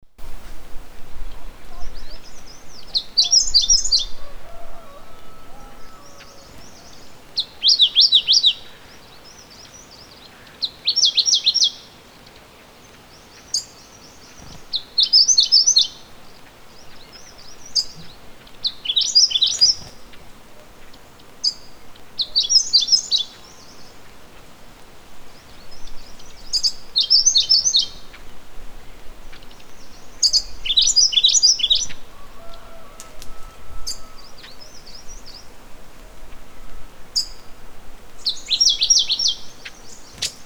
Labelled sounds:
Alström's Warbler (Phylloscopus soror)
- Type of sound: call, song
- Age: adult
- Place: Kuankuoshui Nature Reserve, Guizhou Province, China
- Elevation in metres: 1300
- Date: 2022-05-08 13:30